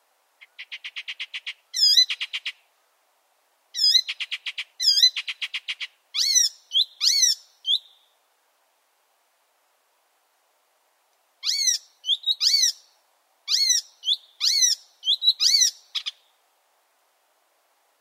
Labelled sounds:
Icterine Warbler (Hippolais icterina)
- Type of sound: song